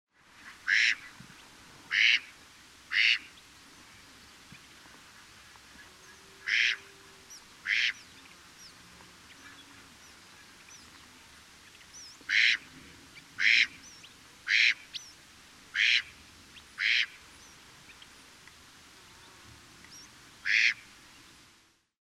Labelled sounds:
Yellow-billed Duck (Anas undulata)
- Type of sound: call
- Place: Sanetti Plateau, Bale mountains, Ethiopia
- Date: 2015-12-10 9:00